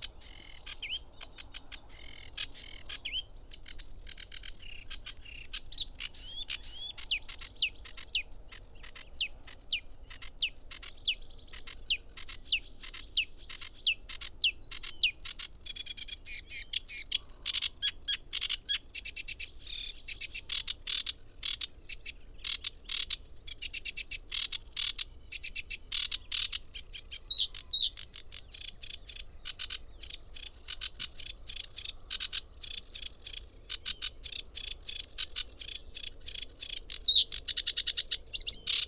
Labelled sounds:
Sedge Warbler (Acrocephalus schoenobaenus)
- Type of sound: song